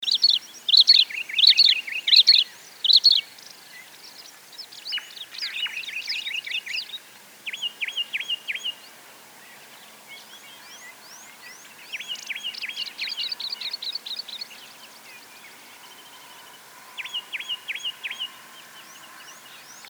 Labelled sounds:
Long-billed Crombec (Sylvietta rufescens)
- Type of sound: call
- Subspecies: pallida
- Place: Polokwane Game Reserve, Polokwane, Limpopo, South Africa
- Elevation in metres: 1300
- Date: 2019-10-30 05:18